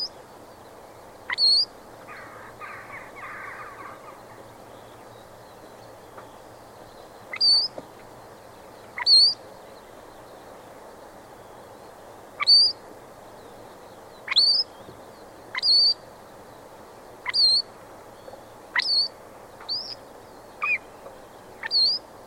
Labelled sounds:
Great Grey Shrike (Lanius excubitor)
- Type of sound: song